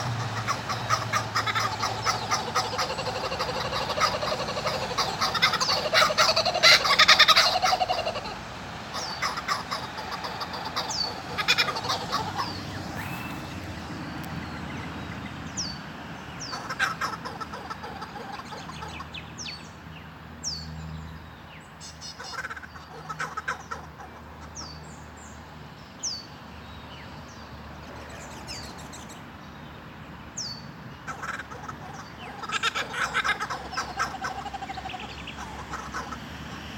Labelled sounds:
Laughing Kookaburra (Dacelo novaeguineae)
- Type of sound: call
- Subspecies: novaeguineae
- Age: adult
- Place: Aspley, Brisbane City, Queensland, Australia
- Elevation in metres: 30
- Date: 2020-09-05 10:03
- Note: two birds seemingly in dispute over a locust half of which was held in each beak, calls given though clenched bills; situation remained unchanged and the birds stationary for over five minutes; continuation of XC587002 after a break